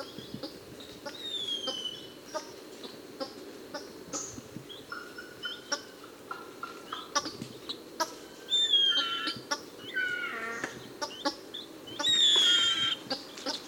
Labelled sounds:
Ocellated Turkey (Meleagris ocellata)
- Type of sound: call